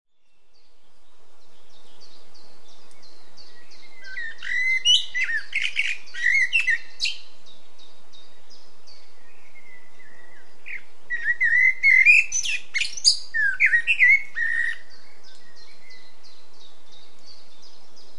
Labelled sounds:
Common Blackbird (Turdus merula)
- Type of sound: song
- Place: Kruglany, Podlaskie Voivodeship, Poland
- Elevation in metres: 150
- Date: 2019-06-03 17:00